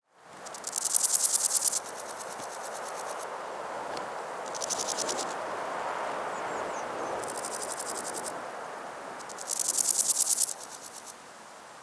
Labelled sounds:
Chorthippus binotatus
- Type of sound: calling song
- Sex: male
- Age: adult
- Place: Puerto de Navacerrada, Cercedilla, Comunidad de Madrid, Spain
- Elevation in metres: 1800
- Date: 2016-08-13 20:10
- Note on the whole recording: Temperature unknown. High-pass filtered. ? + me66